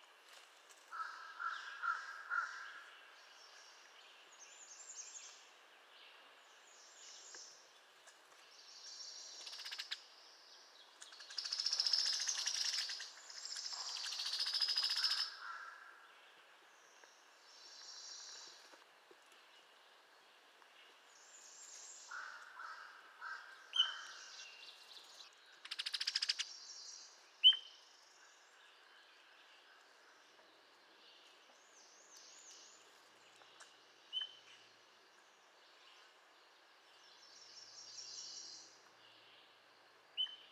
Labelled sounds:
Brown-headed Cowbird (Molothrus ater)